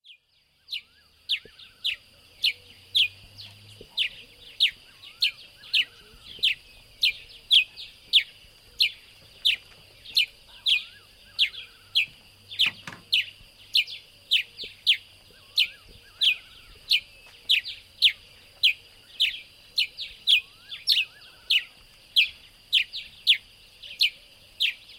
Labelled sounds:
Southern Grey-headed Sparrow (Passer diffusus)
- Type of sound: call
- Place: Satara Camp, Kruger National Park (near Kruger Park), Ehlanzeni, Mpumalanga, South Africa
- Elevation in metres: 280
- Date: 2017-04-01 05:30
- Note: Several birds in bushes calling before dawn with Fiery-necked Nightjar still audible in distance